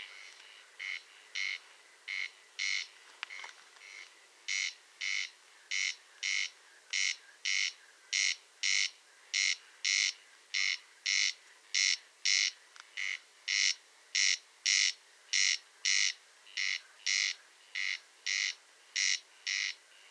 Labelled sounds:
Corn Crake (Crex crex)
- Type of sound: song